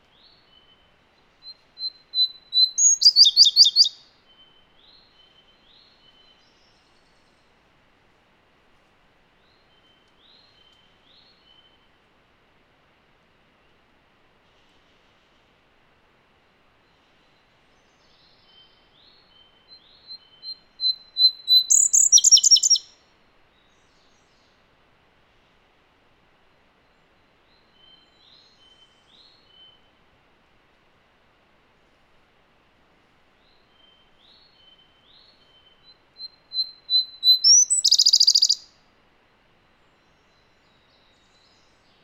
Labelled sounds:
Indian Blue Robin (Larvivora brunnea)
- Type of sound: song